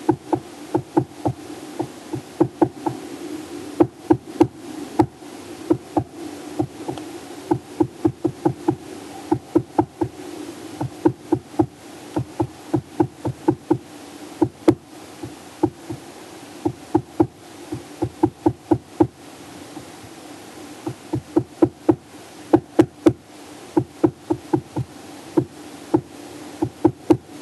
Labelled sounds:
Black Woodpecker (Dryocopus martius)
- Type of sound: drumming